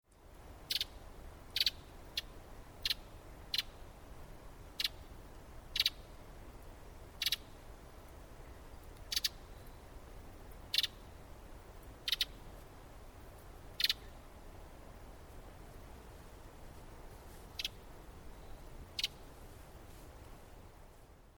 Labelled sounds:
Evergreen Forest Warbler (Bradypterus lopezi)
- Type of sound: alarm call
- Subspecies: granti
- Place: Zomba plateau, Malawi
- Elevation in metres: 1650
- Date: 2010-03-28 06:30